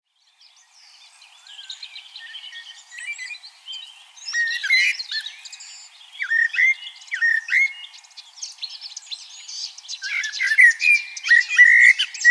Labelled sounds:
Common Blackbird (Turdus merula)
- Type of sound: song
- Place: Lümanda vald, Saaremaa, Estonia
- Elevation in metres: 0
- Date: 2017-05-28 03:26